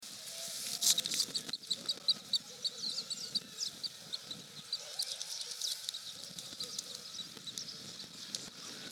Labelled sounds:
Little Stint (Calidris minuta)
- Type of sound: call
- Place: Langebaan Country Estate, Western Cape, South Africa
- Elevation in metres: 10
- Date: 2017-09-24 09:00
- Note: A single bird flushed from the bank of a large dam. Called while flying away (towered high up and disappeared over the horizon). Very noisy unfortunately, with wind, traffic and loud music